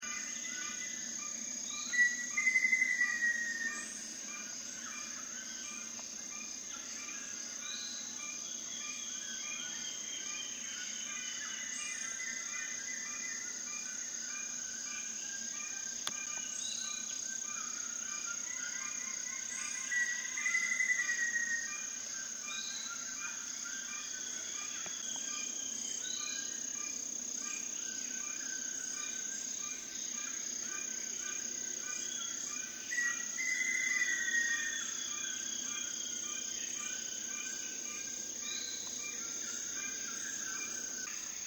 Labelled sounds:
Black-faced Antthrush (Formicarius analis)
- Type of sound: song
- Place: Pantiacolla Lodge, Madre De Dios River, Peru
- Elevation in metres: 480